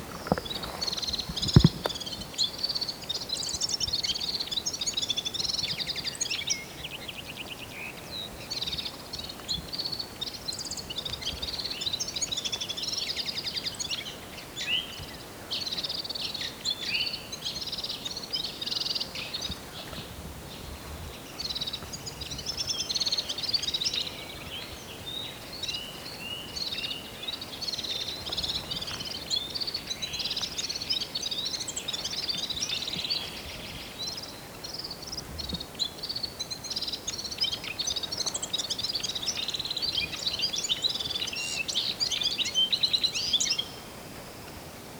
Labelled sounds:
Red-fronted Serin (Serinus pusillus)
- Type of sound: song
- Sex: male
- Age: adult
- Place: Demirkazık, Çamardı, Nigde, Turkey
- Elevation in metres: 1600
- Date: 2023-05-08 16:30